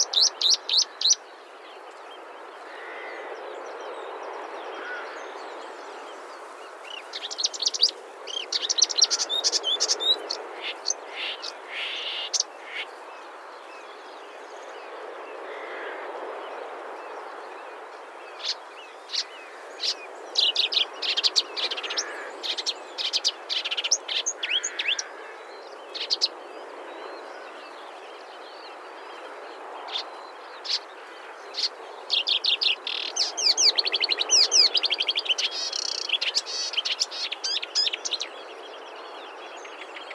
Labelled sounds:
Marsh Warbler (Acrocephalus palustris)
- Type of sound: song